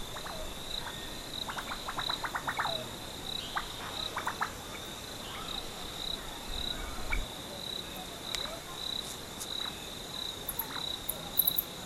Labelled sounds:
Slender-tailed Nightjar (Caprimulgus clarus)
- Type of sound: call